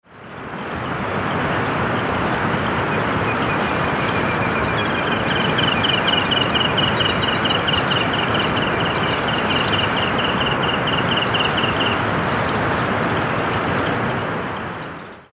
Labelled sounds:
Chusquea Tapaculo (Scytalopus parkeri)
- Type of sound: song
- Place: Morona-Santiago: Páramo de Matanga, Ecuador
- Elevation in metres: 3250
- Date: 1996-02-07 06:10
- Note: Tape ref. CXXVIB 107